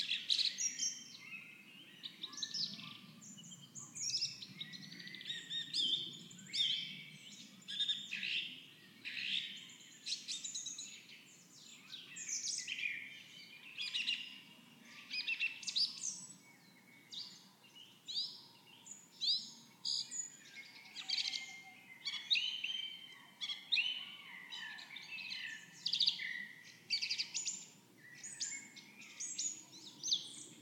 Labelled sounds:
Song Thrush (Turdus philomelos)
- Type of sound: song